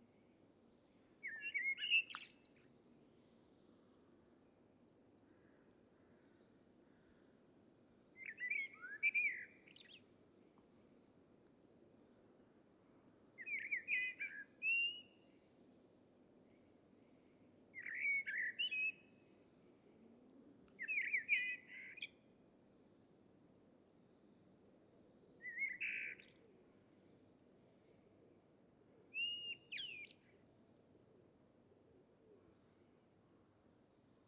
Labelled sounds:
Common Blackbird (Turdus merula)
- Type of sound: song